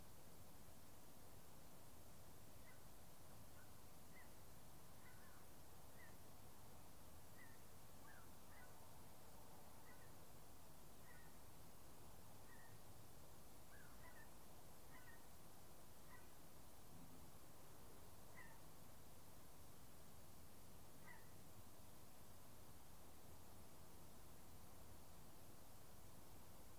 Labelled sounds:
Greater White-fronted Goose (Anser albifrons)
- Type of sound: nocturnal flight call
- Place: Amersfoort, Graaf Janlaan, Utrecht, Netherlands
- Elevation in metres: 10
- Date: 2018-12-11 23:30